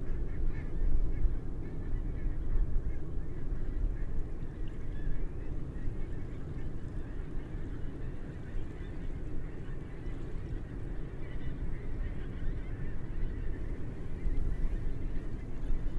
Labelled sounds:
Pink-footed Goose (Anser brachyrhynchus)